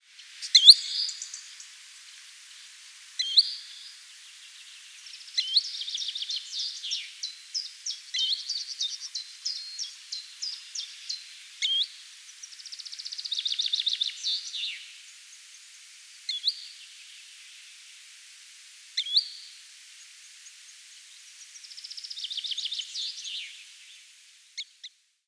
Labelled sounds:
Green Sandpiper (Tringa ochropus)
- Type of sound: alarm call, flight call
- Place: Levanger, Nord-Trøndelag, Norway
- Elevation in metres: 100
- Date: 2015-07-06 06:00